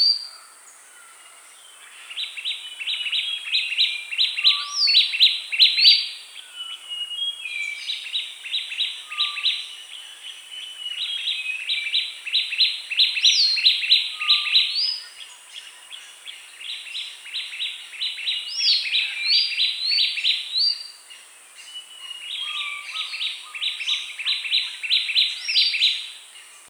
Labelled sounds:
Evergreen Forest Warbler (Bradypterus lopezi)
- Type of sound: song